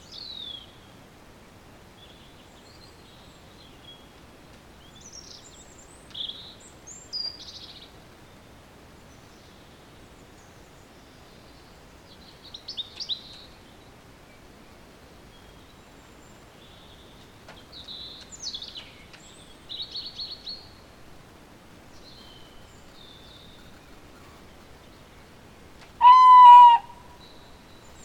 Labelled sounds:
Tawny Owl (Strix aluco)
- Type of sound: song